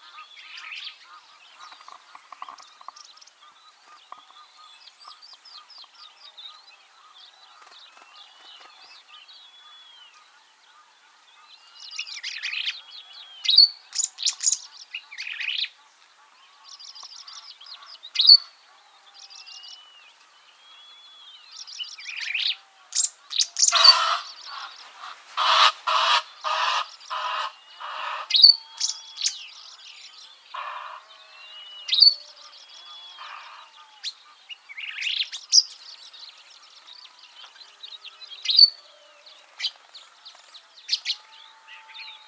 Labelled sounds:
Cape Wagtail (Motacilla capensis)
- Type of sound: call